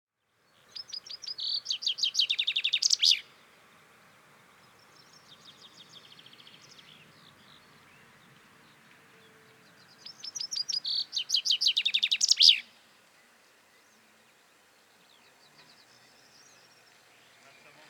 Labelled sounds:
Common Chaffinch (Fringilla coelebs)
- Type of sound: song
- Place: Angliers, Charente-Maritime, Nouvelle-Aquitaine, France
- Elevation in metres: 10
- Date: 2024-04-12 12:50